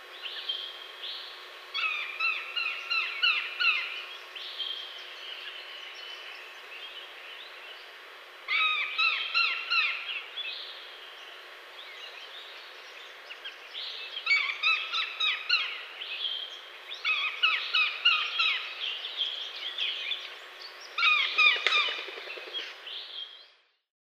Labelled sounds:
Black Sparrowhawk (Accipiter melanoleucus)